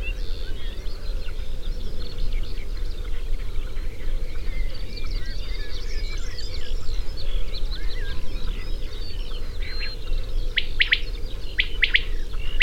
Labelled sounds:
Common Quail (Coturnix coturnix)
- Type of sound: call